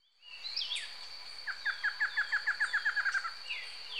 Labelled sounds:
Bar-crested Antshrike (Thamnophilus multistriatus)
- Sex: male
- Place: Vereda La Máquina, Pacho, Cundinamarca, Colombia
- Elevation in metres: 1600
- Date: 2018-02-04 07:00